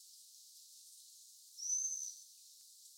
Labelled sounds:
Common Swift (Apus apus)
- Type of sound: flight call, nocturnal flight call
- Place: tuin Guus, Laplacestraat Amsterdam, Netherlands
- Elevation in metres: 0
- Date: 2021-05-25 01:10
- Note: high and low pass filtered. seldom heart on my night recordings